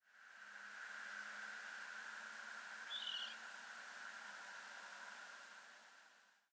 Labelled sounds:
Water Rail (Rallus aquaticus)
- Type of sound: flight call, nocturnal flight call
- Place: Tychy Hetmańska (near Tychy), Tychy, śląskie, Poland
- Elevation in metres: 260
- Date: 2020-06-03 23:08